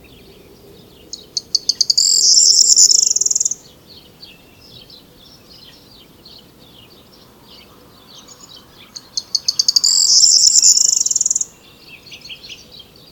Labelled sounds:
Corn Bunting (Emberiza calandra)
- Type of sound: song
- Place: Campo de Arañuelo (near Oropesa), Toledo, Castilla-La Mancha, Spain
- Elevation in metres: 320
- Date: 2017-05-25 20:55